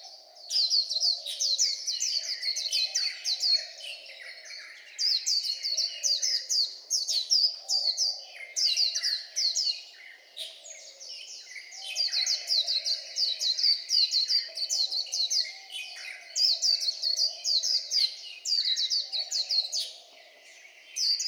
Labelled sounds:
Swinhoe's White-eye (Zosterops simplex)
- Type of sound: dawn song